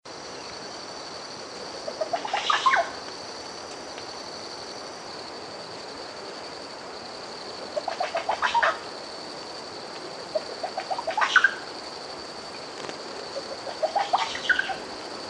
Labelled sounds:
Dusky-green Oropendola (Psarocolius atrovirens)
- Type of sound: song
- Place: Achira, Samaipata, Santa Cruz, Bolivia
- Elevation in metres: 1570
- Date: 2021-02-18 14:00
- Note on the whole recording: DCB 820-9